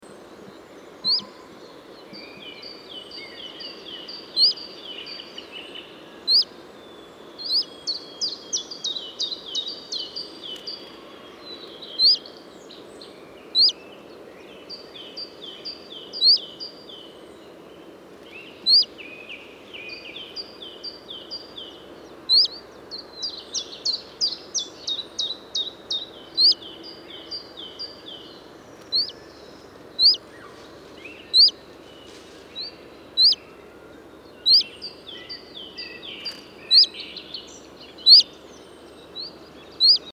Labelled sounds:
Common Chiffchaff (Phylloscopus collybita)
- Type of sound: call
- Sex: female
- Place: Bryzgiel, Poland
- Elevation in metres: 145
- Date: 2012-05-01 08:06
- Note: Calls of a female building nest close to a house when a man approaching